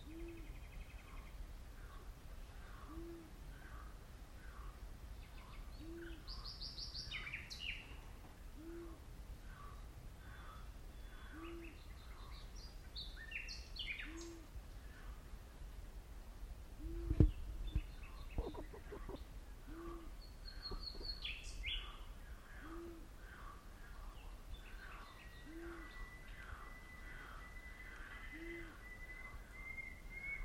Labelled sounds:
Long-eared Owl (Asio otus)
- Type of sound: call